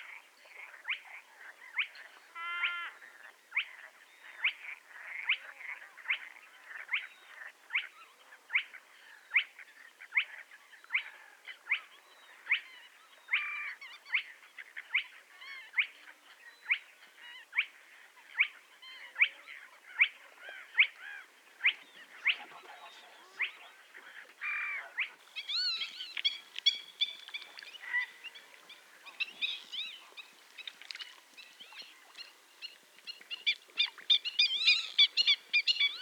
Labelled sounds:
Spotted Crake (Porzana porzana)
- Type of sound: song